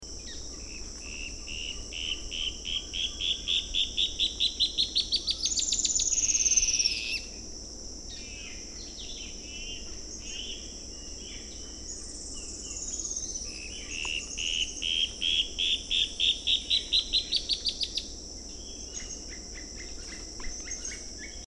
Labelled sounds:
Dusky-throated Antshrike (Thamnomanes ardesiacus)
- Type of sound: song
- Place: Saracá Taquera National Forest, State of Pará, Brazil
- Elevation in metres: 170
- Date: 2020-10-18 08:00